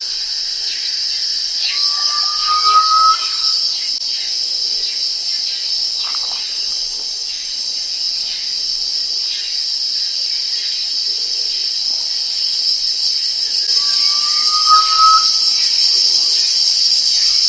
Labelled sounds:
Garnet Pitta (Erythropitta granatina)
- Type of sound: song
- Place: Taman Negara, Pahang, Malaysia
- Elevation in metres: 100
- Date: 2014-07-30 16:00